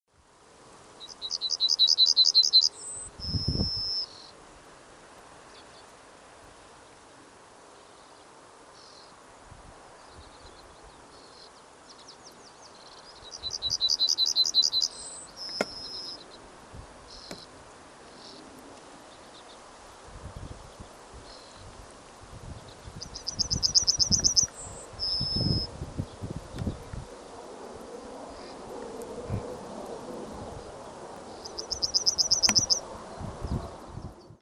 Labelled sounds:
Yellowhammer (Emberiza citrinella)
- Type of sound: song
- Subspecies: citrinella
- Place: Great Britain (near Wych Cross), East Sussex, England, United Kingdom
- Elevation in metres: 180
- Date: 2014-06-21 11:00